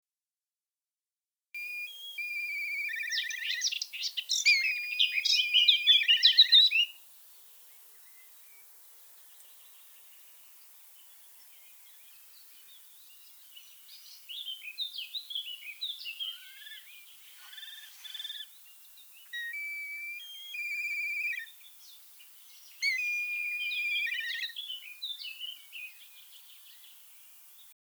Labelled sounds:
Black Kite (Milvus migrans)
- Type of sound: call
- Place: Egelsee, hi. Toteisloch, b. Memming (near Hofstetten), Landsberg am Lech, Oberbayern, Bayern, Germany
- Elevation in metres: 650
- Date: 2018-05-02 08:35